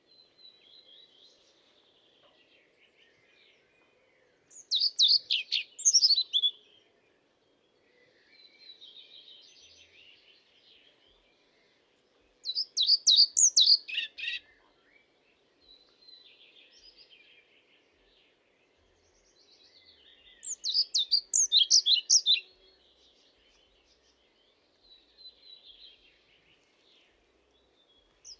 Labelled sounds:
European Pied Flycatcher (Ficedula hypoleuca)
- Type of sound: song